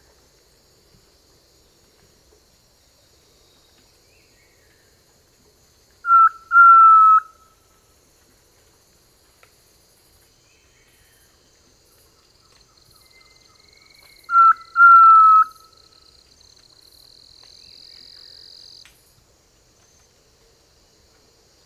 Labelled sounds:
Ochre-striped Antpitta (Grallaria dignissima)
- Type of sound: song